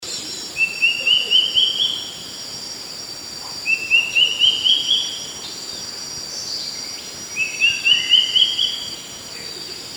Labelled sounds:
Square-tailed Drongo-Cuckoo (Surniculus lugubris)
- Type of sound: song
- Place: Malaysia National Park (near Kuala Tahan), Pahang, Malaysia
- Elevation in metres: 80
- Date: 1984-04-28 13:45